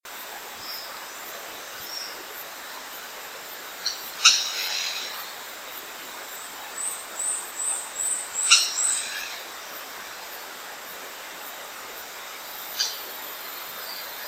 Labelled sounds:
Whitehead's Broadbill (Calyptomena whiteheadi)
- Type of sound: song
- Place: Poring Hot Springs, Sabah, Borneo, Malaysia
- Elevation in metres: 600
- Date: 2013-09-30 11:30
- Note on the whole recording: Pair calling